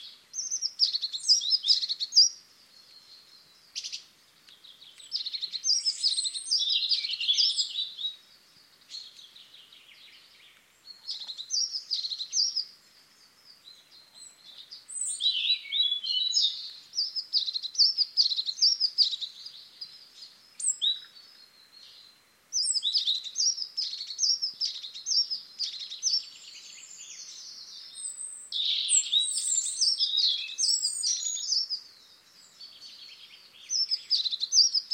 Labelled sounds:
European Crested Tit (Lophophanes cristatus)
- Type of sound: song
- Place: Hersbyön, Vallentuna, Uppland, Sweden
- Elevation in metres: 40
- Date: 2015-04-14 07:00